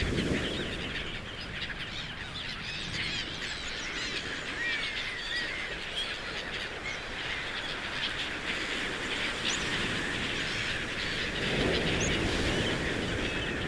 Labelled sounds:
Black-headed Gull (Chroicocephalus ridibundus)